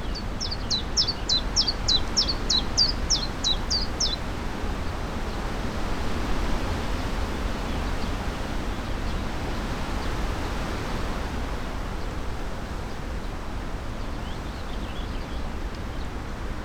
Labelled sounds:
Common Chiffchaff (Phylloscopus collybita)